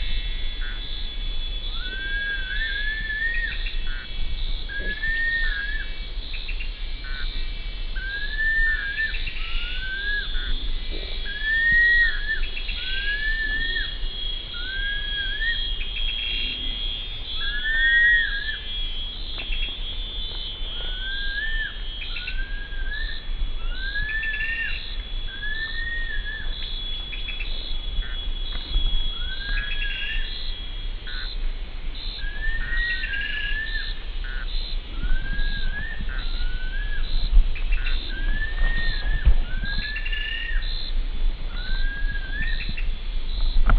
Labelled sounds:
Rufous-tailed Flatbill (Ramphotrigon ruficauda)
- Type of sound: song, subsong
- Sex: female, male
- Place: South of Nueva Manoa, Federico Roman, Pando Department, Bolivia
- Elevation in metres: 150
- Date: 2021-08-27 11:41